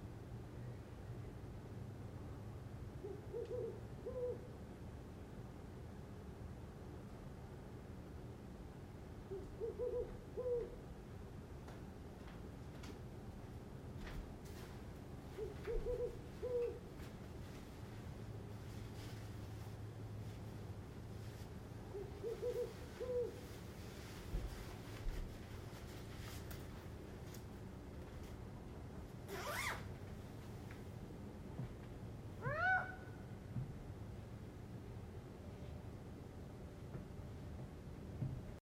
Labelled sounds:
Great Horned Owl (Bubo virginianus)